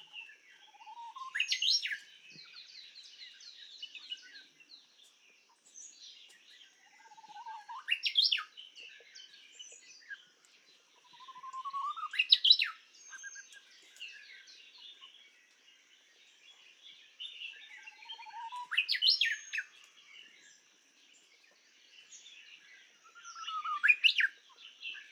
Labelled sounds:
Manchurian Bush Warbler (Horornis canturians)
- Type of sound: song